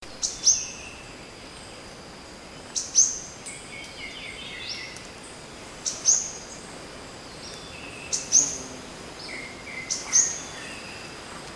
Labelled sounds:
White-winged Tanager (Piranga leucoptera)
- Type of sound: call, song
- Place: Finca Las Nubes, Alta Verapaz, Guatemala
- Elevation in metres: 900
- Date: 2017-05-13 07:30